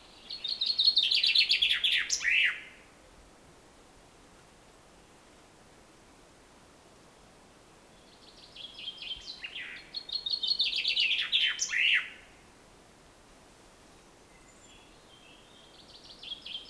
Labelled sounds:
Common Chaffinch (Fringilla coelebs)
- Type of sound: song